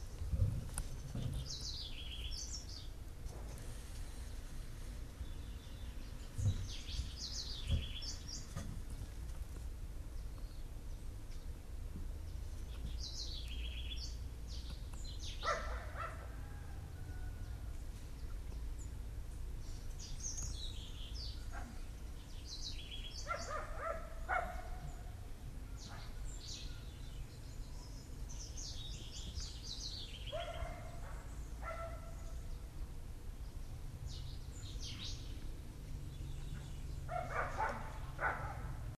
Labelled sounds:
House Wren (Troglodytes aedon)
- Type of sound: song